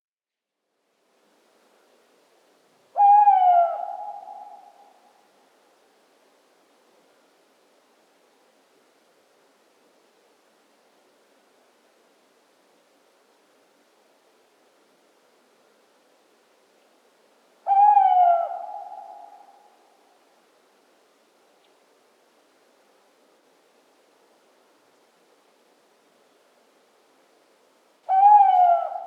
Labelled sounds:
Tawny Owl (Strix aluco)
- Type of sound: song
- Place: Sierra de Cazorla Comarca (near Cazorla), Jaén, Andalucía, Spain
- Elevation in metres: 1400
- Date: 2018-04-17 23:00